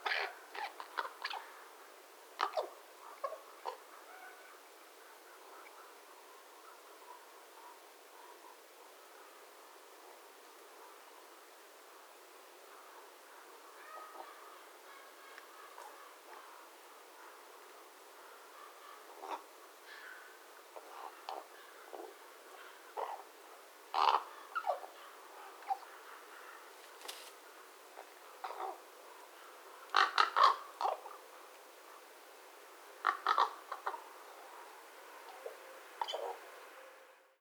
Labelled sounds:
Northern Raven (Corvus corax)
- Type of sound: call